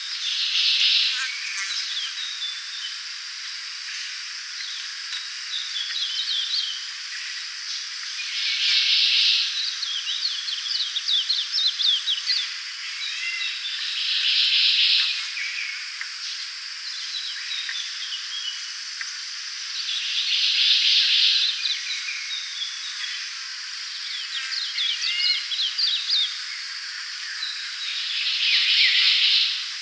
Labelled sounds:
Evergreen Forest Warbler (Bradypterus lopezi)
- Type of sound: song
- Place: Vikongwa camp and general area, Ndundulu, Udzungwa Mts, Tanzania
- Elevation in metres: 1385
- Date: 2018-11-02 09:12